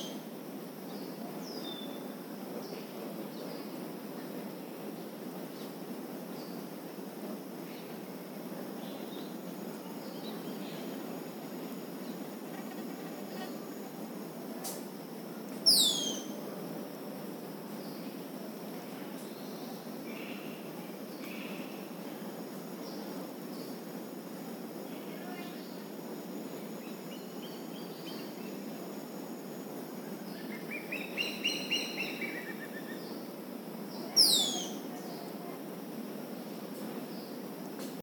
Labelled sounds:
Rose-throated Becard (Pachyramphus aglaiae)
- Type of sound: song